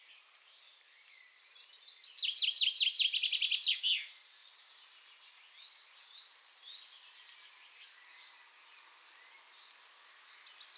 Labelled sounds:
Common Chaffinch (Fringilla coelebs)
- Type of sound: song
- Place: Arrondissement de Bernay (near Foulbec), Eure, Normandie, France
- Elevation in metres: 0
- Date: 2022-05-16 17:06
- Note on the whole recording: Tascam DR05X and Dodotronic parabole. Windy